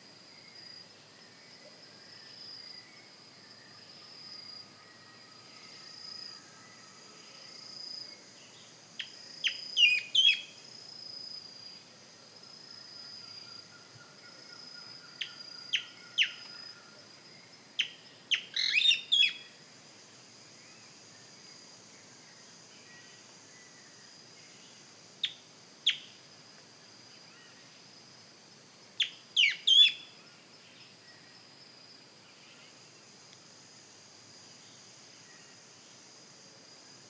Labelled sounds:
Serra do Mar Tyrant-Manakin (Neopelma chrysolophum)
- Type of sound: song